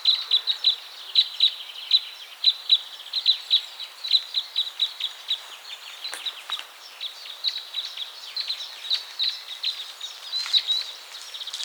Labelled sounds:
Red Crossbill (Loxia curvirostra)
- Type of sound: call